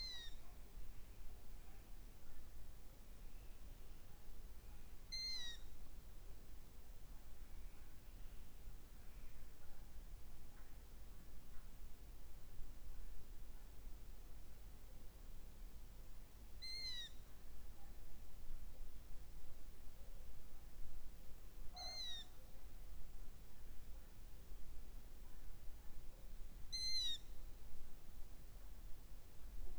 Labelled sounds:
Long-eared Owl (Asio otus)